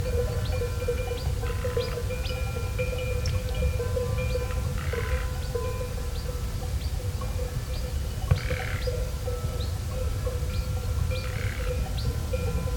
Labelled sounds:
Common Nightingale (Luscinia megarhynchos)
- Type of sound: call
- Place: Sare, Pyrénées-Atlantiques, Nouvelle-Aquitaine, France
- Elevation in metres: 440
- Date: 2021-08-27 06:52